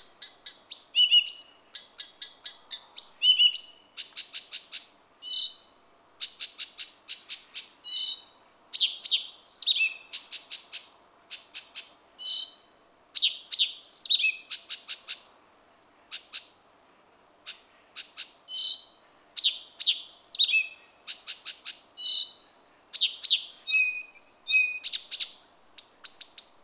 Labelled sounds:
Blyth's Reed Warbler (Acrocephalus dumetorum)